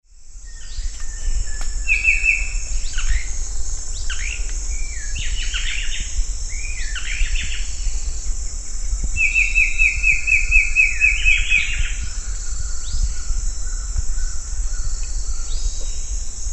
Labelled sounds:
Black-headed Antbird (Percnostola rufifrons)
- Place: ACTS, Loreto, Peru
- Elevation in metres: 100
- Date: 2008-12-28 7:15